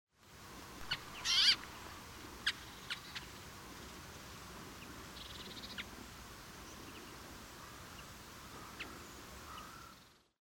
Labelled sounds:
Brambling (Fringilla montifringilla)
- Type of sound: flight call
- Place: Kalmthout, Antwerpen, Vlaanderen, Belgium
- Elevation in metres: 20
- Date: 2020-10-23 09:45
- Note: Birds in flight on migration